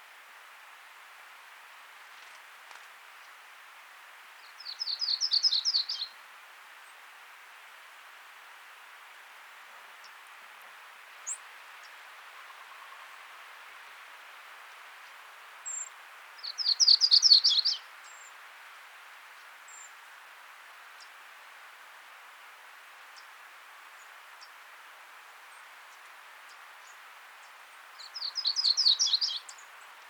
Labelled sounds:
Audubon's Warbler (Setophaga auduboni)